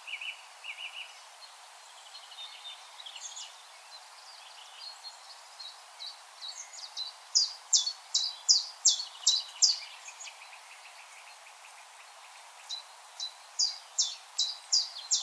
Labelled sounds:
Common Chiffchaff (Phylloscopus collybita)
- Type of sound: song